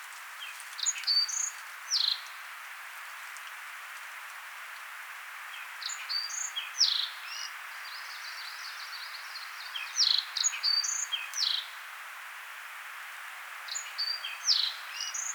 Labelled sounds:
Black-faced Bunting (Emberiza spodocephala)
- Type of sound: song
- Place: Rechka Mishiha village at Baikal Ringing Station, Tankhoy, Irkutsk, Russian Federation
- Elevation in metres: 461
- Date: 2018-05-27 09:51